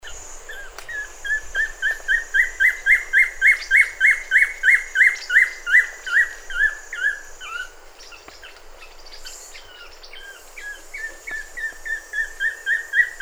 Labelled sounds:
Buff-throated Woodcreeper (Xiphorhynchus guttatus)
- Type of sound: canto
- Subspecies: gracilirostris
- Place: Parque das Trilhas, Guaramiranga-CE, Ceará, Brazil
- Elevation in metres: 905
- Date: 2015-02-14 14:00
- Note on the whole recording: habitat:Mata Úmida; recorder:Sony PCM-M10; microphone:Sennheiser ME-066; weather:Ensolarado